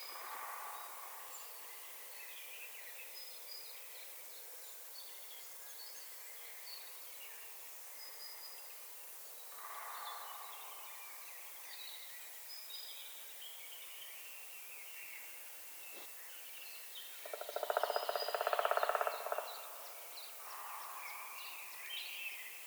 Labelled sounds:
Black Woodpecker (Dryocopus martius)
- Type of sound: drumming